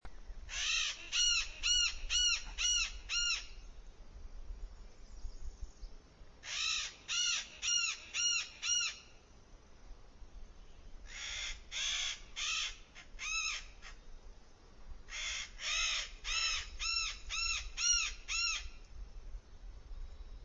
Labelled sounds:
Blue-crowned Parakeet (Thectocercus acuticaudatus)
- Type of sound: alarm call
- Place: Reserva Natural Manejada "Potrero 7B", Santa Fe, Argentina
- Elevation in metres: 60
- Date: 2016-09-14 09:00